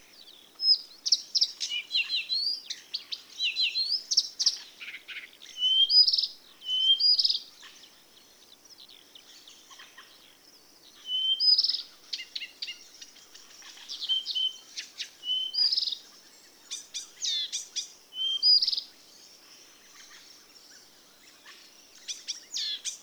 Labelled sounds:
Blyth's Reed Warbler (Acrocephalus dumetorum)